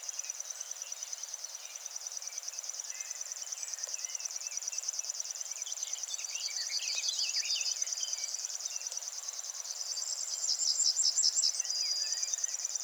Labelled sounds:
River Warbler (Locustella fluviatilis)
- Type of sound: song